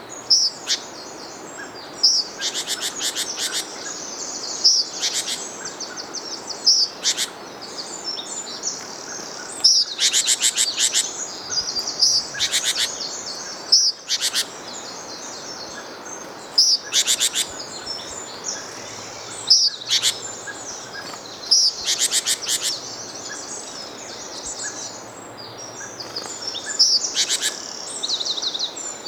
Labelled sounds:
Great Tit (Parus major)
- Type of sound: alarm call
- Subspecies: newtoni
- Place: Holy Vale, St Mary's, Isles of Scilly, England, United Kingdom
- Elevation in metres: 10
- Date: 2013-02-03 15:13
- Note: Appeared to be alarming at presence of small dog